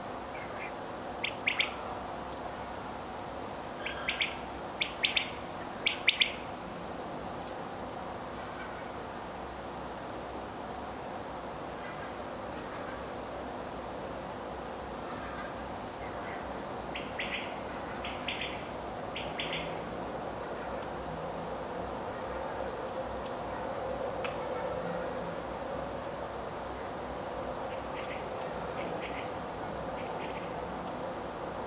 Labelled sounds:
Common Quail (Coturnix coturnix)
- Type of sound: nocturnal flight call
- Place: Dunkerque, Nord, Hauts-de-France, France
- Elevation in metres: 10
- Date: 2020-05-30 02:59